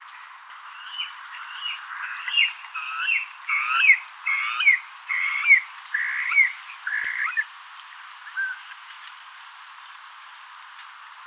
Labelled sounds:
Water Rail (Rallus aquaticus)
- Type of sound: song
- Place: Bientina (near Caccialupi), Provincia di Pisa, Toscana, Italy
- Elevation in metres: 10
- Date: 2014-12-30 13:00